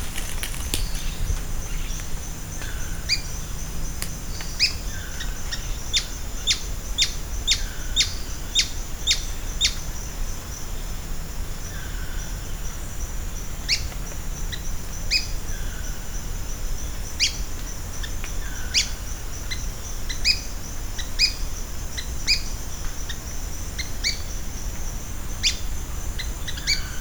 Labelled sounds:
Ochre-bellied Flycatcher (Mionectes oleagineus)
- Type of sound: song